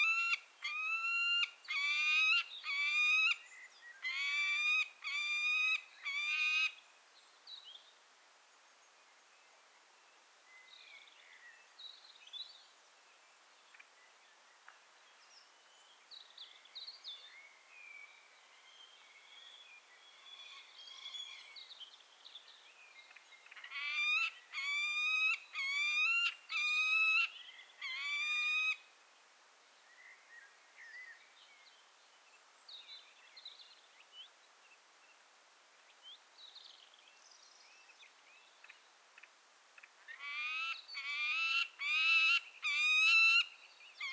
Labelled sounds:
Peregrine Falcon (Falco peregrinus)
- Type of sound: call
- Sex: male
- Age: adult
- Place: Stolowe Mts. National Park (near Kudowa-Zdrój), Kłodzko County, Lower Silesian Voivodeship, Poland
- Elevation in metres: 750
- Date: 2020-04-30 19:00
- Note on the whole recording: male with prey near the nest